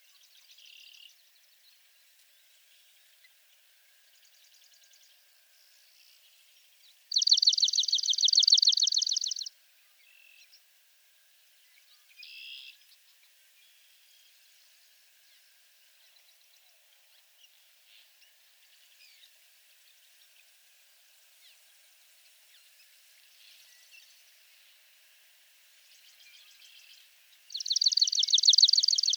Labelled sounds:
Swamp Sparrow (Melospiza georgiana)
- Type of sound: song